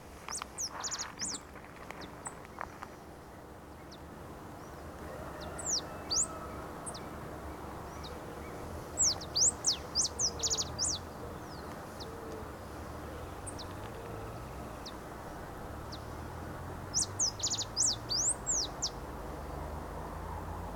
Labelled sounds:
Ringed Warbling Finch (Microspingus torquatus)
- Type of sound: song
- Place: Mina Clavero, Córdoba, Argentina
- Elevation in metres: 900
- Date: 2021-10-09 07:00
- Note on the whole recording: Camino a la Gloria a 800mt de los Arroyos los Sauces